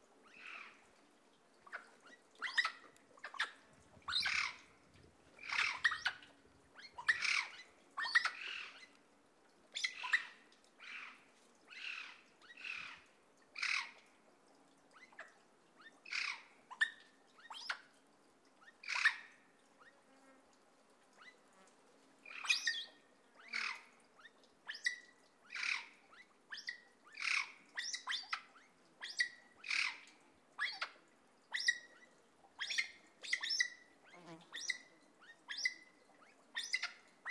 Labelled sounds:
Black-throated Magpie-Jay (Calocitta colliei)
- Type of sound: call